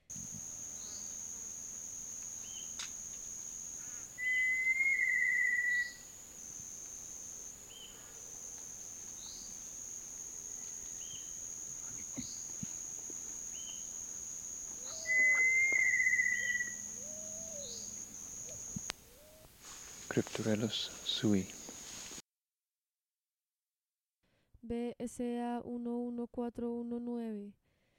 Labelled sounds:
Little Tinamou (Crypturellus soui)